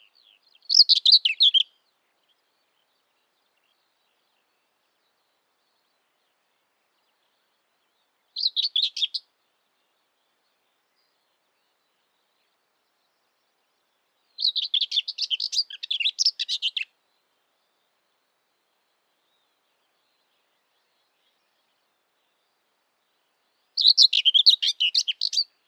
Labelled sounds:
Common Whitethroat (Curruca communis)